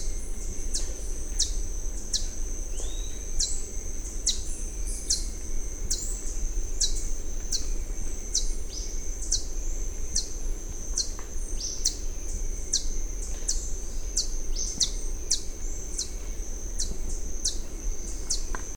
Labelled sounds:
Black-throated Mango (Anthracothorax nigricollis)
- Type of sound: song